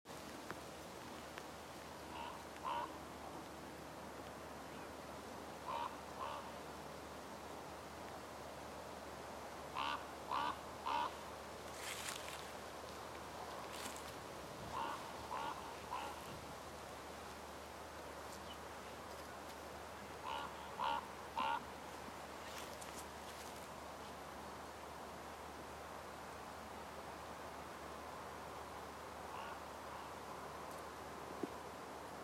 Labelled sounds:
Northern Raven (Corvus corax)
- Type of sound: call
- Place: Weilheim-Schongau (near Schongau), Upper Bavaria, Bavaria, Germany
- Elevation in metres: 750
- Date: 2022-12-26 11:00
- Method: in the hand